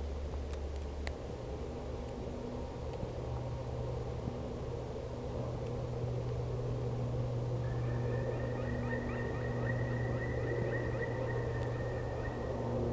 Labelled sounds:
Black Woodpecker (Dryocopus martius)
- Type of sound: song